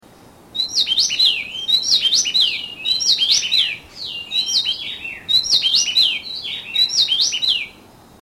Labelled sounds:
Spot-breasted Wren (Pheugopedius maculipectus)
- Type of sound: song
- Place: 14 km W Tuxtla Gutierrez, Chiapas, Mexico
- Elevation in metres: 1020
- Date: 2005-12-18 17:00